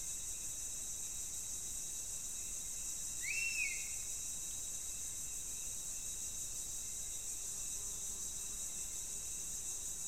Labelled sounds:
Cassin's Hawk-Eagle (Aquila africana)
- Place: Lompole, Bandundu, Mai-Ndombe, Congo (Democratic Republic)
- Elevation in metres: 360
- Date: 2023-01-02
- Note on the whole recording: 2 birds seen, one adult and one young. Not sure which one was calling, maybe the young